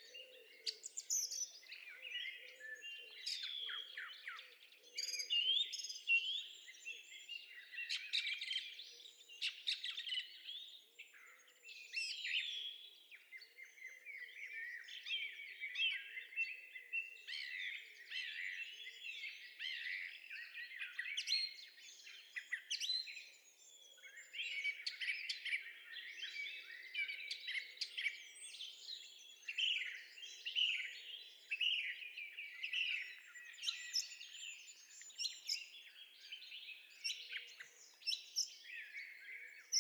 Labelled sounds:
Song Thrush (Turdus philomelos)
- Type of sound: song